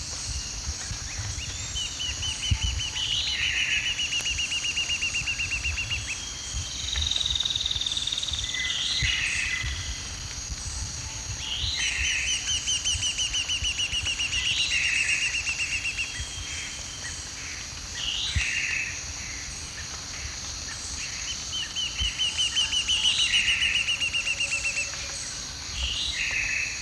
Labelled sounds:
Duida Woodcreeper (Lepidocolaptes duidae)
- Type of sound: song